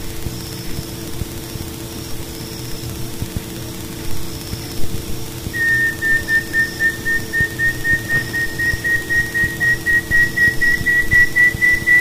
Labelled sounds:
Southern Nightingale-Wren (Microcerculus marginatus)
- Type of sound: song